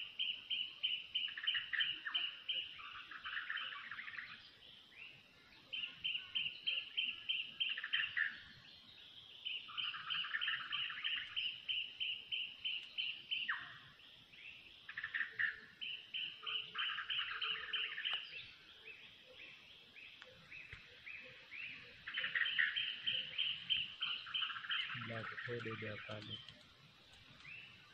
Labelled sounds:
Black-headed Apalis (Apalis melanocephala)
- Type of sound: song